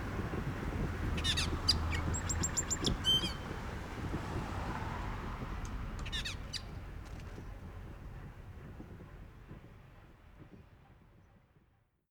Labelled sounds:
Austral Blackbird (Curaeus curaeus)
- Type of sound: song